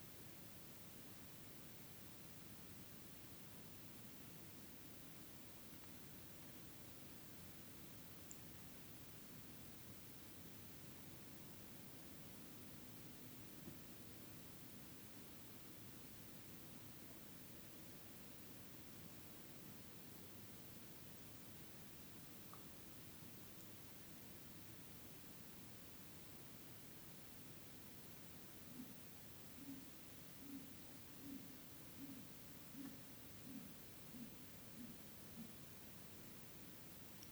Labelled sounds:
Great Grey Owl (Strix nebulosa)
- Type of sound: song